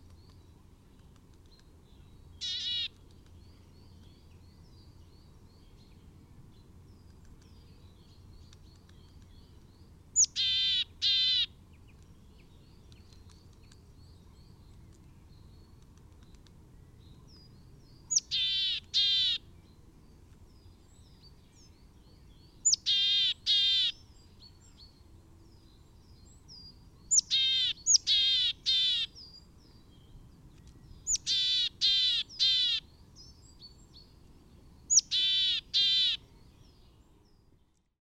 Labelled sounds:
Willow Tit (Poecile montanus)
- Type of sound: call